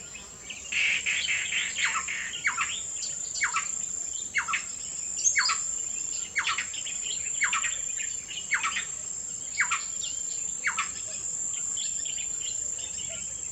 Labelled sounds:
Yellow-crowned Gonolek (Laniarius barbarus)
- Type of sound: duet
- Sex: female, male
- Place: Lagune de Somone (Guéréo), Thiès, Senegal
- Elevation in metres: 0
- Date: 2022-10-27 07:37
- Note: Enregistrement effectué au levé du jour, dans une végétation abondante (manguiers, acacias...)en fin de saison des pluies